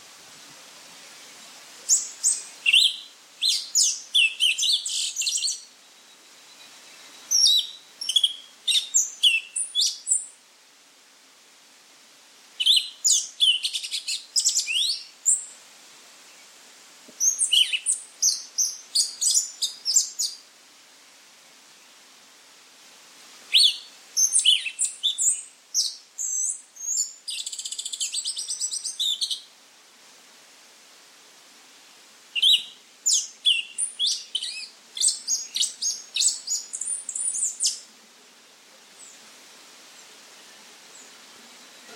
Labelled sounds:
Yellow-legged Thrush (Turdus flavipes)
- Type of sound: song